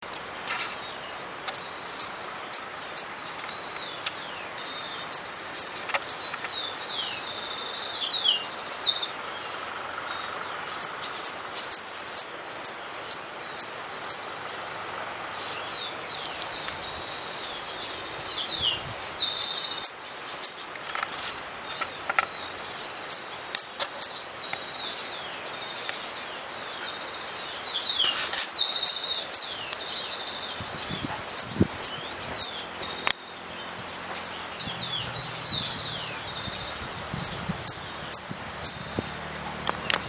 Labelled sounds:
Sparkling Violetear (Colibri coruscans)
- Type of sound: song
- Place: Urcuqui, Provincia de Imbabura, Ecuador
- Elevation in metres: 2300
- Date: 2017-12-17 09:30